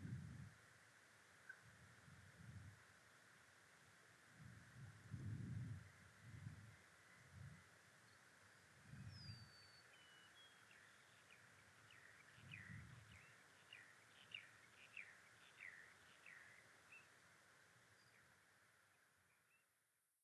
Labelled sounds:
Surfbird (Calidris virgata)
- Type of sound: call